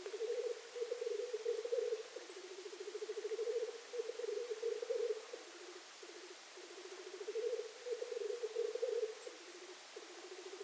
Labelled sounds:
Black Grouse (Lyrurus tetrix)